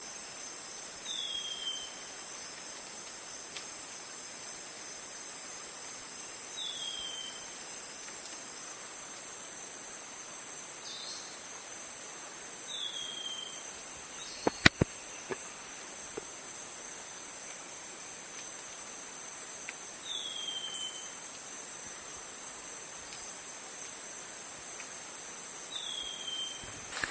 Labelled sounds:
Collared Gnatwren (Microbates collaris)
- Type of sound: song
- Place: Tipishca, Sucumbios, Ecuador
- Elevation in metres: 280
- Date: 2014-12-10 10:00
- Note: In flat terra firme forest in a denser part near an old tree-fall. 2 birds seen here. Call is very similar to Tawny-crowned Greenlet. We trawled for the Gnatwren and frequently got response from the Greenlet. These birds were seen though